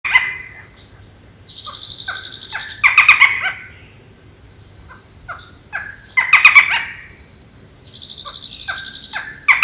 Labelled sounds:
Barred Forest Falcon (Micrastur ruficollis)
- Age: adult
- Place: Ruta 101, Parque Nacional Iguazú, Misiones, Argentina
- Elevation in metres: 220
- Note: Tacuaral denso en Selva baja de Laurel y Guatambú